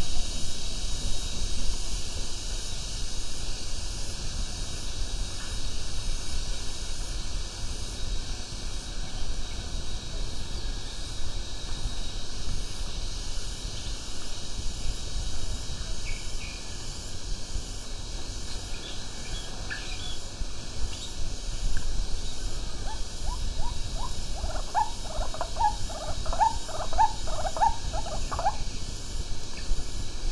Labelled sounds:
White-breasted Waterhen (Amaurornis phoenicurus)
- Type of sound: song